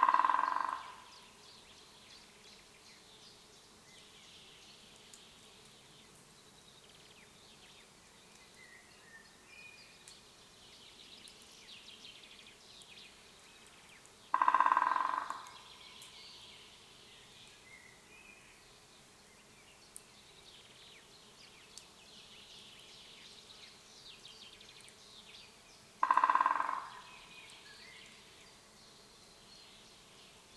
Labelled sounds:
Great Spotted Woodpecker (Dendrocopos major)
- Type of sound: drumming